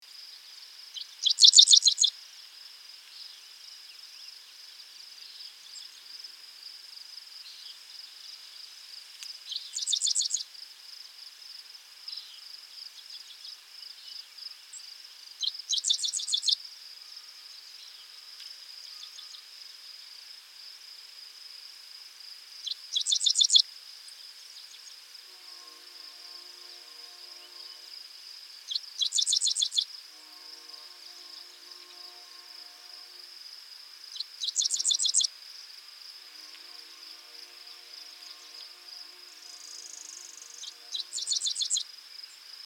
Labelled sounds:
Dickcissel (Spiza americana)
- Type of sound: song
- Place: Kasota Prairie, Le Sueur, Minnesota, United States
- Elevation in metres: 240
- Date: 2013-07-13 09:55
- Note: Relatively distant bird, possibly singing from the other side of small lake in the middle of prairie area. Recorded with Olympus LS-10S and homemade parabolic reflector. Quite windy, cool and very overcast. Recorded during a fairly short break in the rain